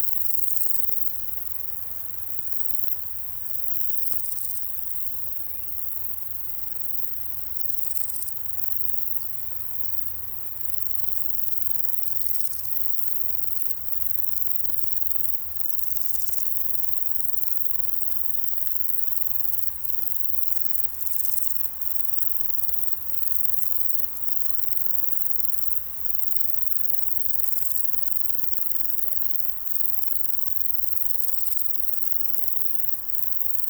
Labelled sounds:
Bicolorana bicolor
- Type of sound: calling song